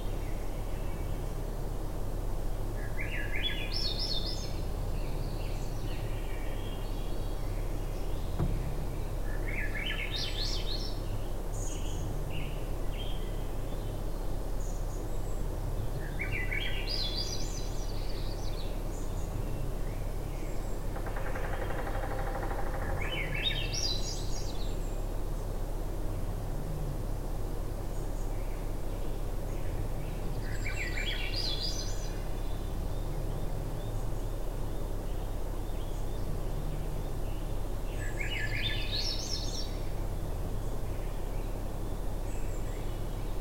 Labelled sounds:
Swainson's Thrush (Catharus ustulatus)
- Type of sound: song